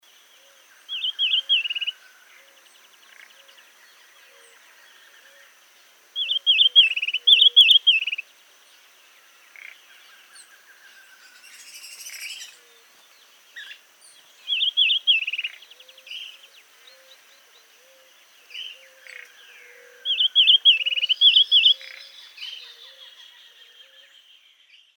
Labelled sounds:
Ashy-headed Greenlet (Hylophilus pectoralis)
- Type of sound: song
- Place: Pousada Araras, Pantanal, MT, Brazil
- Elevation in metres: 120
- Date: 2003-12-04 08:27
- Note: Araras Eco Lodge. Seasonally flooded cerrado pasture and gallery forest. Probably after inadvertent playback